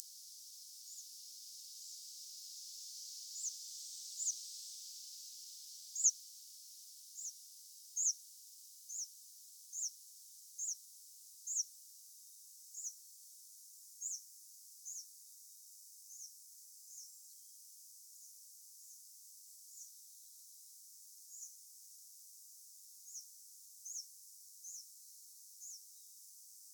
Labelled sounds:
Hawfinch (Coccothraustes coccothraustes)
- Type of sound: nocturnal flight call
- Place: Maresme (near El Masnou), Barcelona, Catalunya, Spain
- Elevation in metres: 40
- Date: 2022-11-11 05:27
- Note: High pass filter of Audacity. Recorded al 500m of seashore